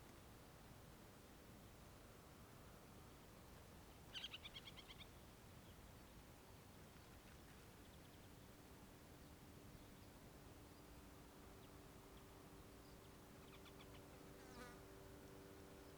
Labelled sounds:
Montagu's Harrier (Circus pygargus)